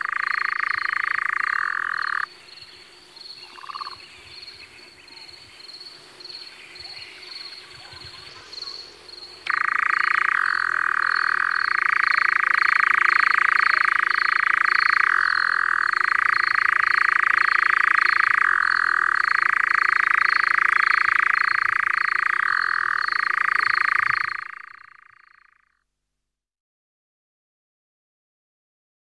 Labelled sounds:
European Nightjar (Caprimulgus europaeus)
- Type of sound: call